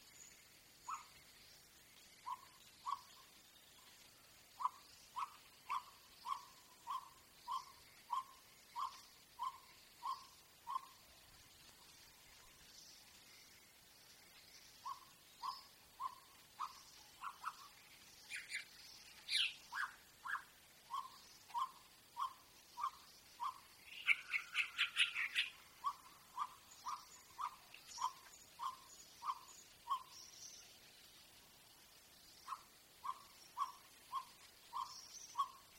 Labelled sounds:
Chestnut-rumped Babbler (Stachyris maculata)